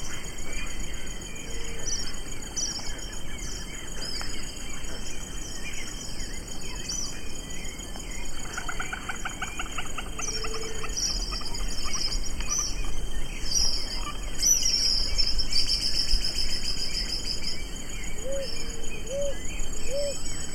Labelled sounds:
Ruddy Ground Dove (Columbina talpacoti)
- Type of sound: song